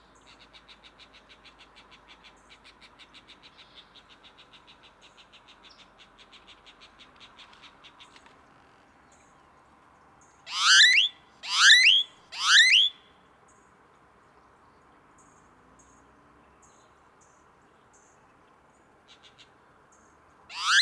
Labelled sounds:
Great-tailed Grackle (Quiscalus mexicanus)
- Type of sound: song